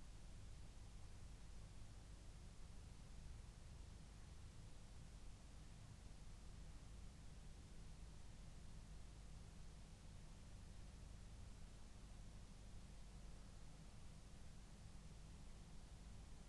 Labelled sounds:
Tawny Owl (Strix aluco)
- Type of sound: call